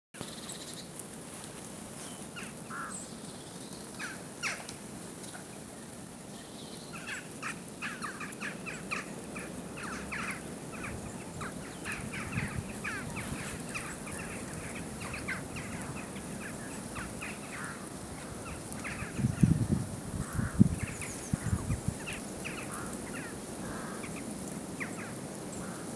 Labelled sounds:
Western Jackdaw (Coloeus monedula)
- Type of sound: call
- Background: Rook (Corvus frugilegus)
- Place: Bratislava, Bratislava IV, Bratislava Region, Slovakia
- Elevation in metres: 140
- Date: 2022-01-11 11:30
- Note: Normalized, high-passed a flock in gardens, windy weather